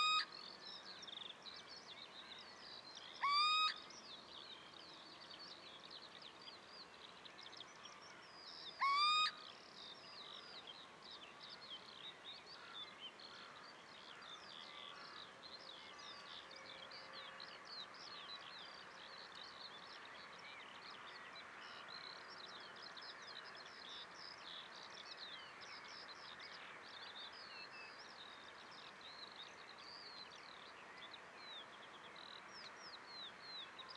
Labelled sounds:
Little Owl (Athene noctua)